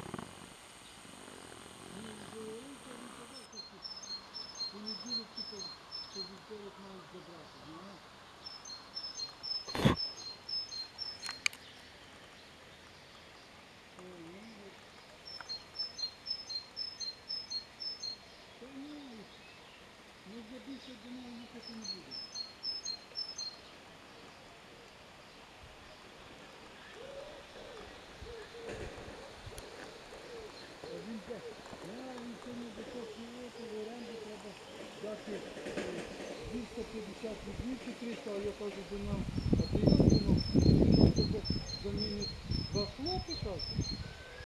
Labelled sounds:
Great Tit (Parus major)
- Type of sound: song